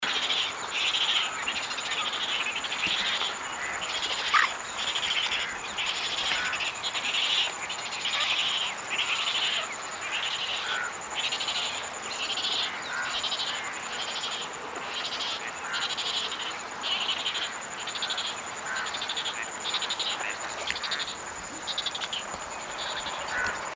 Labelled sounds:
Landsbyskriketrost (Turdoides striata)
- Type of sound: call
- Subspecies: striata
- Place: Sultanpur Bird Sanctuary, India
- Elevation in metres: 220
- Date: 2012-11-02 14:00